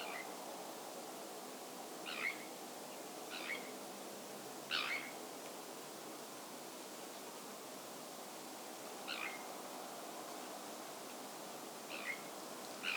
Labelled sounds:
Sandwich Tern (Thalasseus sandvicensis)